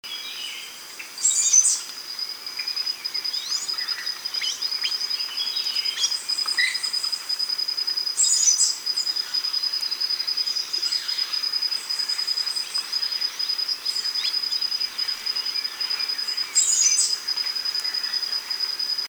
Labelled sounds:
Sooty Grassquit (Asemospiza fuliginosa)
- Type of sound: song
- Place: Estação Ecológica de Murici, Alagoas, Brazil
- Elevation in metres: 110
- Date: 2001-11-12 05:30
- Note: just below IBAMA reserve - in strip of forest on one side of road, with pasture on other side